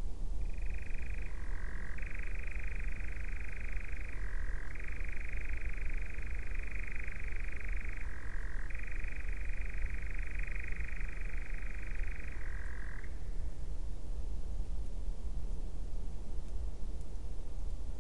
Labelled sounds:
European Nightjar (Caprimulgus europaeus)
- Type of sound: song